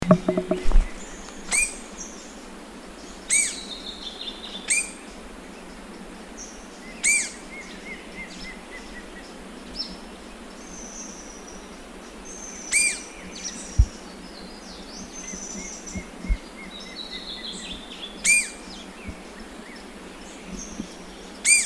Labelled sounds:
Black-throated Grosbeak (Saltator fuliginosus)
- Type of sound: call
- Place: Monte Alegre, Telêmaco Borba, Paraná, Brazil
- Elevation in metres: 850
- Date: 2011-07-26 07:00
- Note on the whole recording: FNJV 29620 - Casa da Floresta